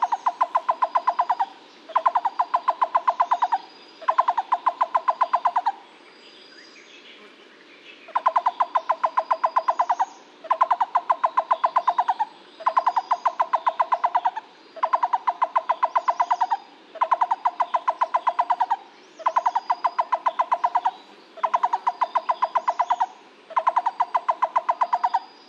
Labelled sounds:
Chinese Barbet (Psilopogon faber)
- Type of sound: song